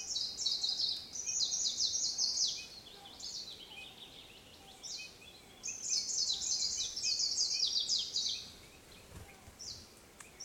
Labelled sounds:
Greenish Warbler (Phylloscopus trochiloides)
- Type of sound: song